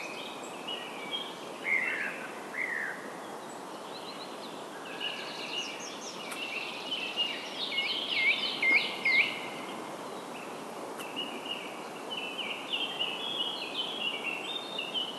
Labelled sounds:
Song Thrush (Turdus philomelos)
- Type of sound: song